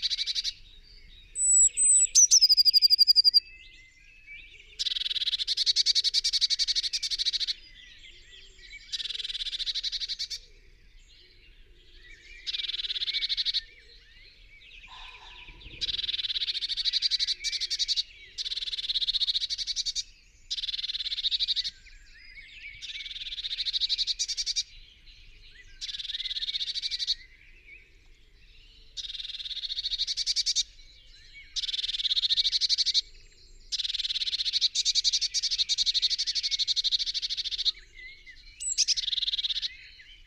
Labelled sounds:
Eurasian Blue Tit (Cyanistes caeruleus)